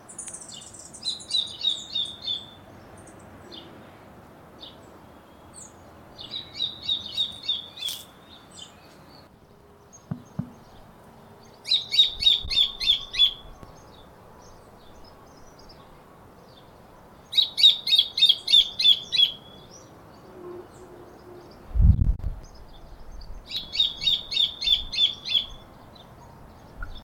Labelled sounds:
Orange-eyed Thornbird (Phacellodomus erythrophthalmus)
- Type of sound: song